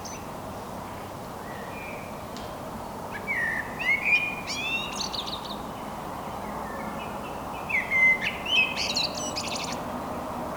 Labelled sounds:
Common Blackbird (Turdus merula)
- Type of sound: song